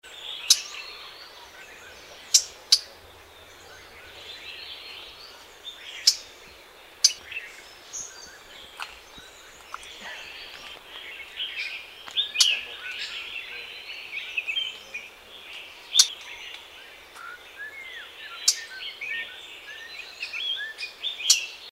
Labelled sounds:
Clamorous Reed Warbler (Acrocephalus stentoreus)
- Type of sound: call
- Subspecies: amyae
- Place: Nameri National Park, Assam, India
- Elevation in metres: 190
- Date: 2012-11-27 07:30
- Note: Single bird seen in underbrush and low trees near the river